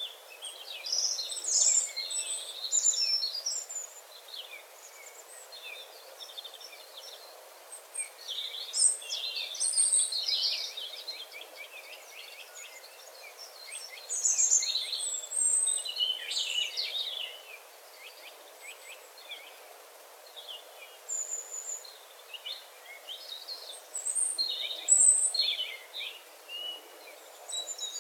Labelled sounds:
European Robin (Erithacus rubecula)